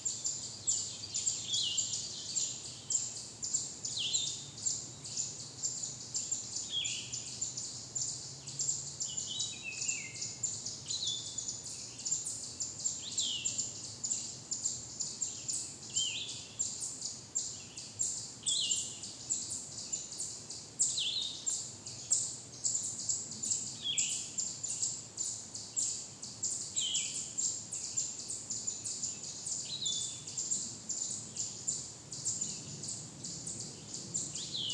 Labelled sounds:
Yellow-throated Vireo (Vireo flavifrons)
- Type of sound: song